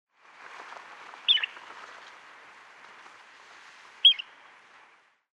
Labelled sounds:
Rufous-chested Plover (Charadrius modestus)